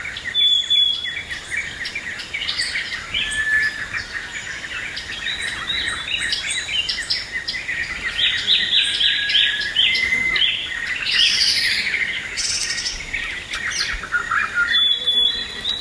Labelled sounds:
Green Hylia (Hylia prasina)
- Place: Bakoumba, Lekoko, Haut-Ogooue, Gabon
- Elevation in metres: 600
- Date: 2021-09-14 09:28